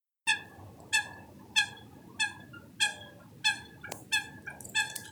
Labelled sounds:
Eurasian Coot (Fulica atra)
- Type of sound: call
- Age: adult
- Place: Tournai, Hainaut, Wallonie, Belgium
- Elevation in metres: 20
- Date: 2020-05-02 09:20